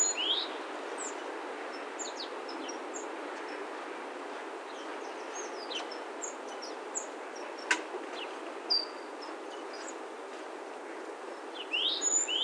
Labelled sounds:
Great Tit (Parus major)
- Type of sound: call